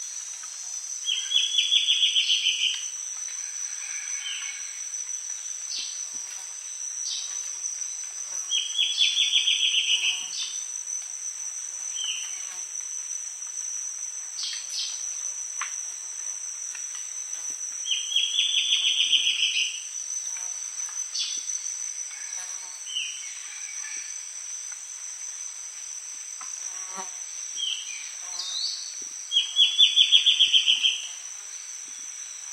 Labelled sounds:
Black-chinned Antbird (Hypocnemoides melanopogon)
- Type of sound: song
- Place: Montsinéry-Tonnegrande, Rivière des Cascades, French Guiana
- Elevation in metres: 10
- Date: 2018-12-16 06:30